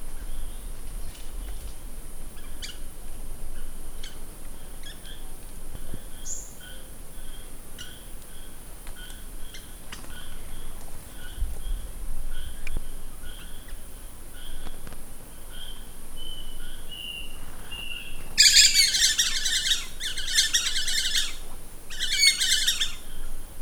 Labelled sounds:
Guadalcanal Honeyeater (Guadalcanaria inexpectata)